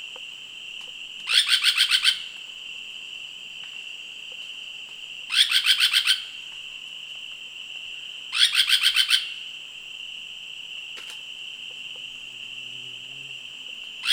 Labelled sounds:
Para Foliage-gleaner (Automolus paraensis)
- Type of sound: canto